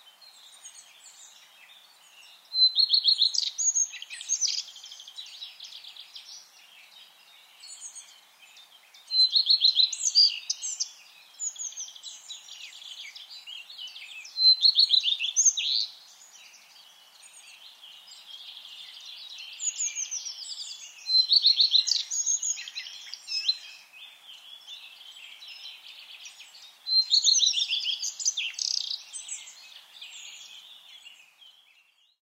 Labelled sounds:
Common Redstart (Phoenicurus phoenicurus)
- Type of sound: song